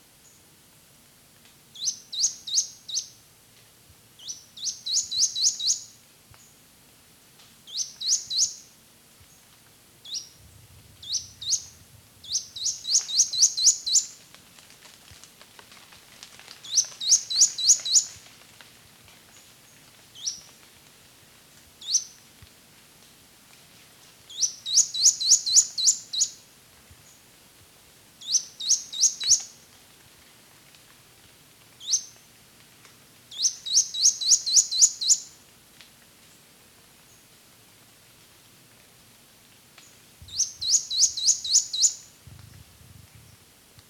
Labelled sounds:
Plain Xenops (Xenops minutus)